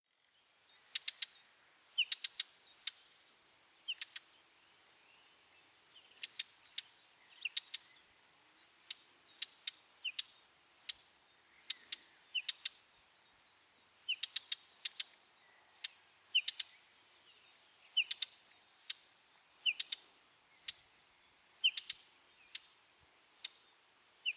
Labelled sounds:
Whinchat (Saxicola rubetra)
- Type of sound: alarm call
- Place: Järveküla, Tarvastu Parish, Viljandi County, Estonia
- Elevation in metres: 50
- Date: 2019-07-07 07:00
- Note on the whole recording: Alarming at a nest site